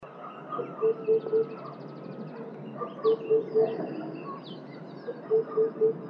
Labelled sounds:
Himalayan Cuckoo (Cuculus saturatus)
- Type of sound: call, song
- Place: Rimbi-Yuksome rd. West Sikkim, Sikkim, India
- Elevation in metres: 1200
- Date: 2019-04-22 05:40